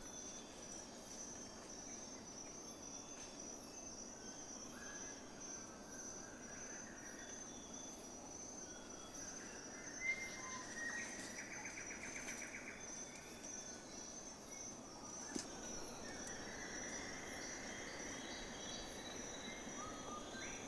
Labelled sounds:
Wilson's Bird-of-paradise (Diphyllodes respublica)
- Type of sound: song